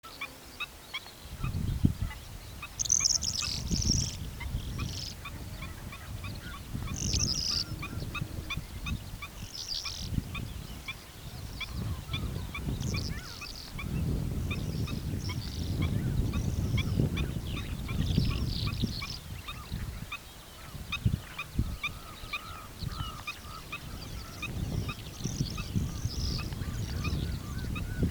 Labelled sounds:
Calandra Lark (Melanocorypha calandra)
- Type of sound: call
- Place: Priyutnenskiy rayon, Respublika Kalmykiya, Russian Federation
- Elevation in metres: 10
- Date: 2017-04-13 06:00